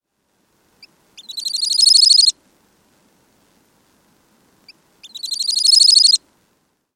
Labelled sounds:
Temminck's Stint (Calidris temminckii)
- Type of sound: song
- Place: Stekenjokk, Lappland, Sweden
- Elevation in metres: 800
- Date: 2016-06-13 08:30